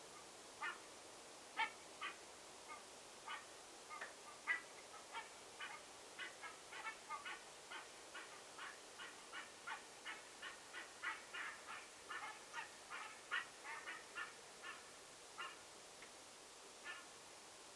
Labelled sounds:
Barnacle Goose (Branta leucopsis)
- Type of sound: nocturnal flight call
- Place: Tjele, Viborg Municipality, Central Denmark Region, Denmark
- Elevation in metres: 10
- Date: 2021-11-18 00:30
- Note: With High Pass Filter 1000